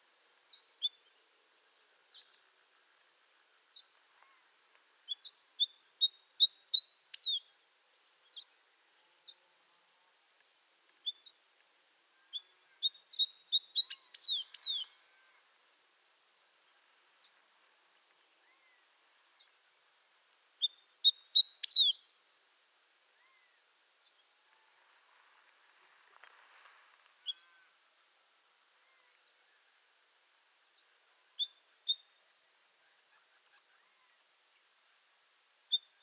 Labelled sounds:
Abert's Towhee (Melozone aberti)